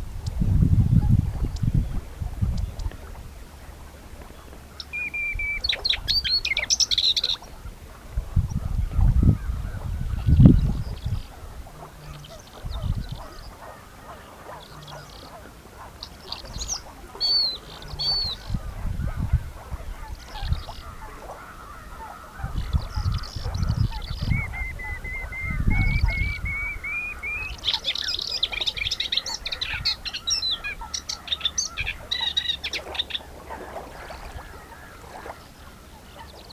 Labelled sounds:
Moustached Warbler (Acrocephalus melanopogon)
- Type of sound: song